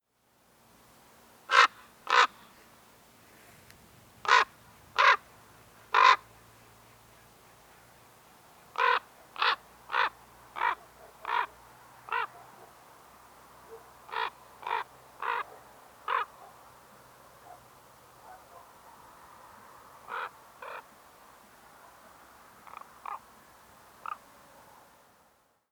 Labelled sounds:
Northern Raven (Corvus corax)
- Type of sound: flight call
- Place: Gmina Krobia (near Pudliszki), gostyński, Wielkopolskie, Poland
- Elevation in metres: 100
- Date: 2021-01-04 14:05
- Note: ME 66, ZOOM H5